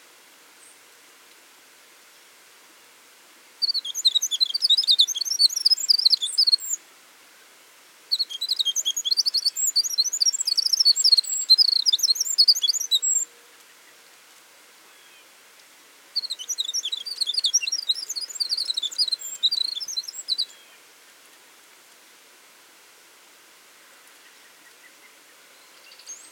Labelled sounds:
Winter Wren (Troglodytes hiemalis)
- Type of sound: song